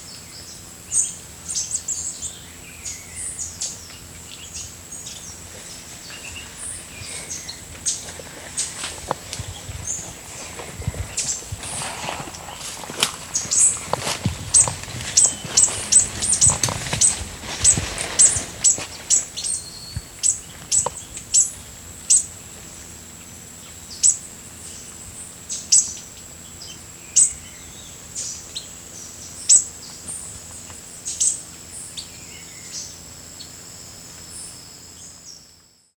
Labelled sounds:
Checker-throated Stipplethroat (Epinecrophylla fulviventris)